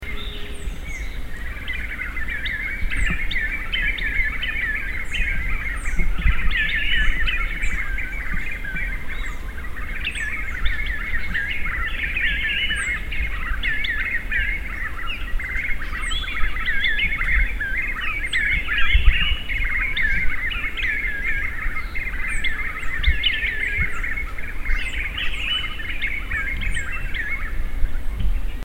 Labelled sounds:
Black-fronted Nunbird (Monasa nigrifrons)
- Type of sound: song
- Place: Três Lagoas, Mato Grosso do Sul, Brazil
- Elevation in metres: 320
- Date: 2011-08-17 07:30
- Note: Casa da Floresta - FNJV 29708